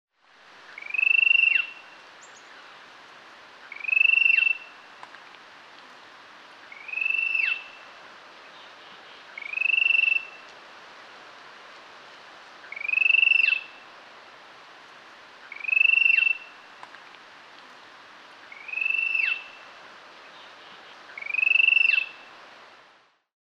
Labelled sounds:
Brubru (Nilaus afer)
- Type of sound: song
- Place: Mutinondo Wilderness area, Northern Province, Zambia
- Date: 2016-09-12 11:00